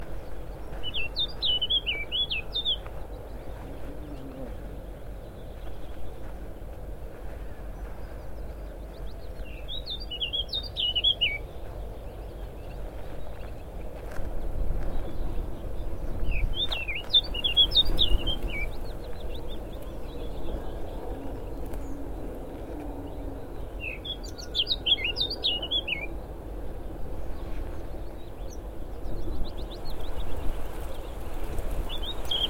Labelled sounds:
Eurasian Blackcap (Sylvia atricapilla)
- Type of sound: song
- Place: Westplaat, Oostvoorne, Zuid-Holland, Netherlands
- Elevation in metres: 0
- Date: 2011-05-01 9:30
- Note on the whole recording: rather non-variable song (for a Blackcap). Is this an example of Leiernsong dialect?